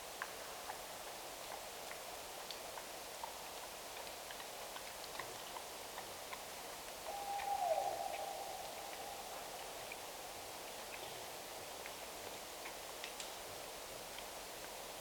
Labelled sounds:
Tawny Owl (Strix aluco)
- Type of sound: song